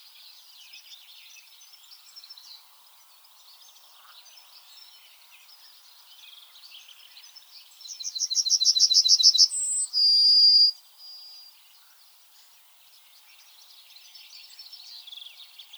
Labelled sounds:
Yellowhammer (Emberiza citrinella)
- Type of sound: song